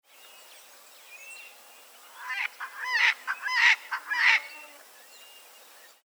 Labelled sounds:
Red-necked Spurfowl (Pternistis afer)
- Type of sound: call
- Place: Queen Elizabeth National Park, Kasese, Western Region, Uganda
- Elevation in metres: 950
- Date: 2015-03-02 17:27
- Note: Habitat: acacia savanna